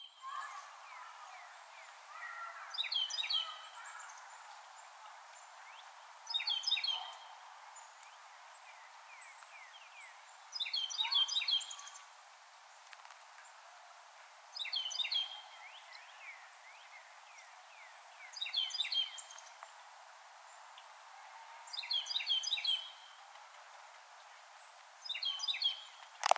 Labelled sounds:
Carolina Wren (Thryothorus ludovicianus)
- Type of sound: song
- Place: Peterborough, Peterborough County, Ontario, Canada
- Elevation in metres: 220
- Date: 2015-03-19 16:30
- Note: Recorded this song because slightly different then traditional song and I am trying to figure out if there are two different birds in the neighbourhood